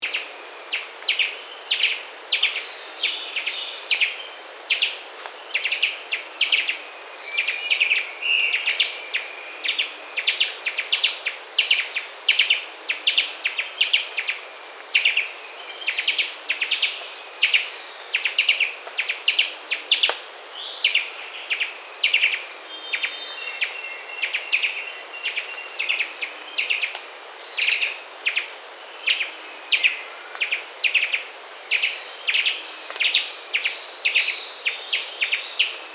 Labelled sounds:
Dugand's Antwren (Herpsilochmus dugandi)
- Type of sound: call
- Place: Yasuní Research Station, Parque Nacional Yasuní, Orellana, Ecuador
- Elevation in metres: 280
- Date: 2008-01-07 08:00